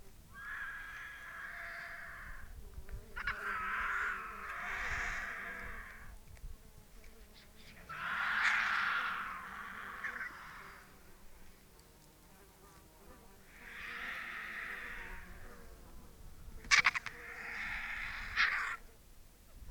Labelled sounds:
Griffon Vulture (Gyps fulvus)
- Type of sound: call